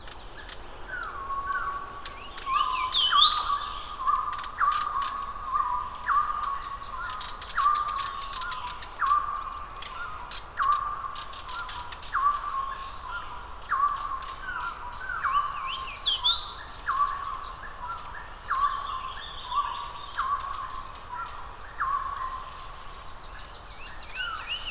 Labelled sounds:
Spotted Wood Quail (Odontophorus guttatus)